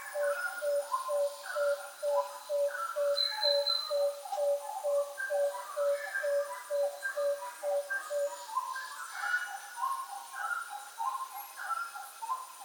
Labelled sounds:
Tawny-bellied Screech Owl (Megascops watsonii)
- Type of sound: song